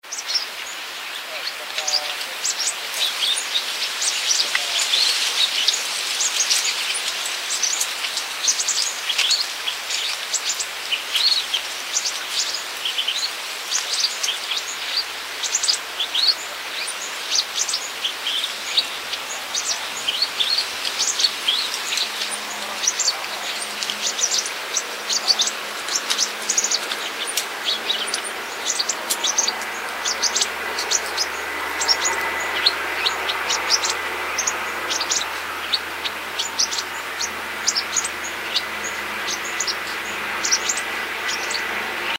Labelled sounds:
Green-tailed Sunbird (Aethopyga nipalensis)
- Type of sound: song
- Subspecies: koelzi
- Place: Narphung, Trashigang, Bhutan
- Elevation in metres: 2100
- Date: 2012-11-20 14:30
- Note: Male singing from the understory in open woodland